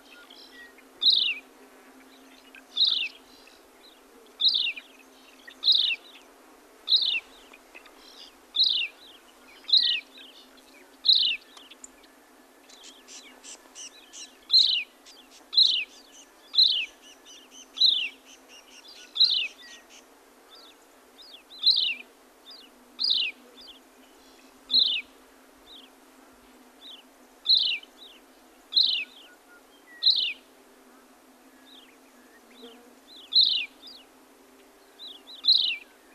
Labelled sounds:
Horsfield's Bronze Cuckoo (Chrysococcyx basalis)
- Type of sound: song?